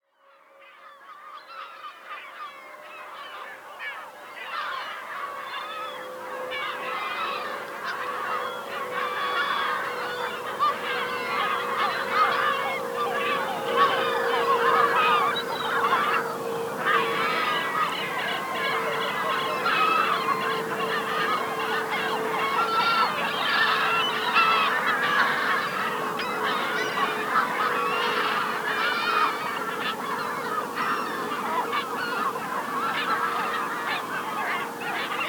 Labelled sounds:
Kelp Gull (Larus dominicanus)
- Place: Laguna Batuco, Región Metropolitana, Chile
- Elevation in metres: 480
- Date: 2021-07-03 18:30